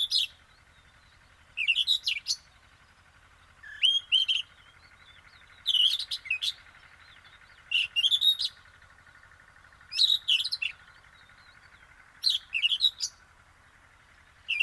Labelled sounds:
Rufous-tailed Scrub Robin (Cercotrichas galactotes)
- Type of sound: song